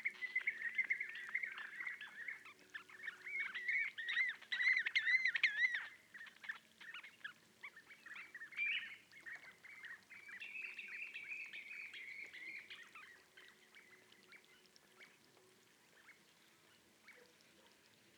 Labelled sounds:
Common Ringed Plover (Charadrius hiaticula)